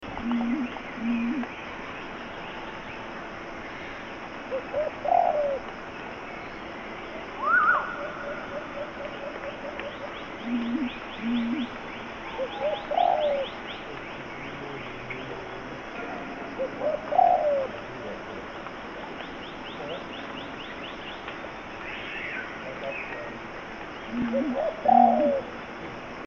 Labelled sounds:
Pink-bellied Imperial Pigeon (Ducula poliocephala)
- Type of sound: song
- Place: Mindanao: Bislig; PICOP, Philippines
- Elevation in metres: 100
- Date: 2010-04-18
- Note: Possibly same bird as XC268929